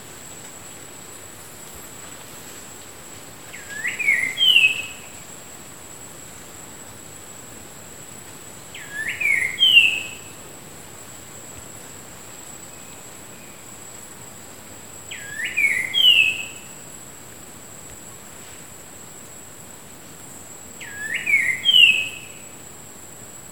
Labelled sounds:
Slate-colored Grosbeak (Saltator grossus)
- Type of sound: song
- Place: Cupica, Choco, Colombia
- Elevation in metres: 180
- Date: 2020-08-18 11:04
- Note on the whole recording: A bird calling naturally about 10 meter above th ground in mature primary forest